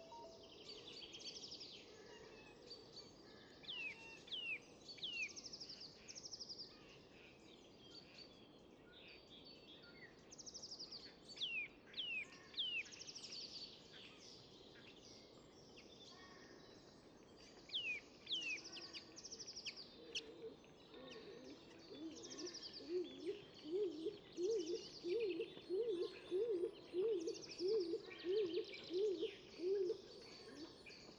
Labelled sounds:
Stock Dove (Columba oenas)
- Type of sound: song